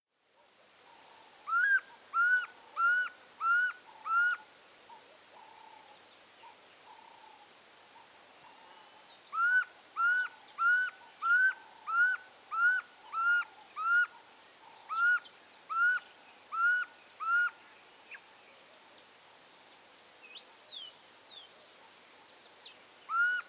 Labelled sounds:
Common Scimitarbill (Rhinopomastus cyanomelas)
- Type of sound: song
- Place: Sandveld Nature Reserve, Hoopstad district, Free State, South Africa
- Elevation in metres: 1300
- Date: 1993-03-17 10:00